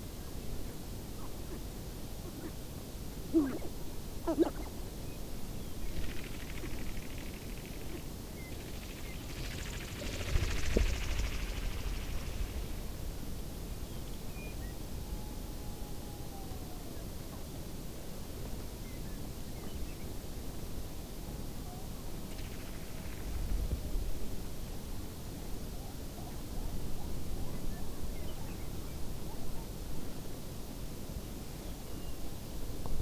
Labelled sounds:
Sharp-tailed Grouse (Tympanuchus phasianellus)